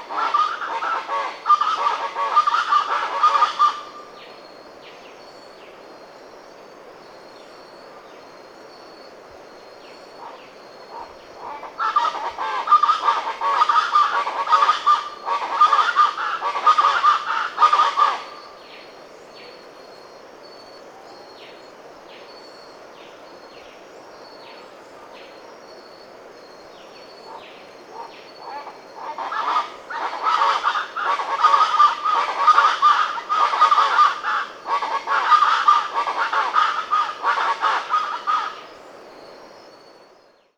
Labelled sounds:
Speckled Chachalaca (Ortalis guttata)
- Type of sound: song